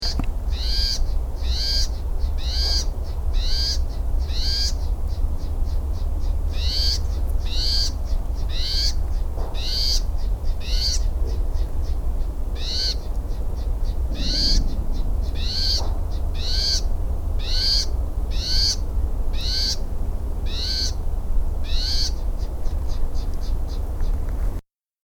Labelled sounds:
Warbling Vireo (Vireo gilvus)
- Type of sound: call
- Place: Mx, Distrito Federal, Xochimilco, Mexico
- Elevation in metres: 2300
- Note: background Vireo sp, probably Cassin's o Blue Headed